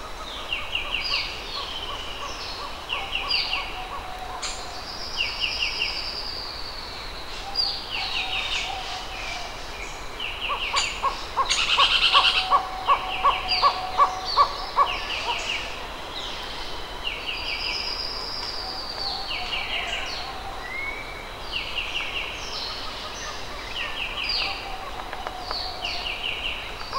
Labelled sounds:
Slaty-tailed Trogon (Trogon massena)
- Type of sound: song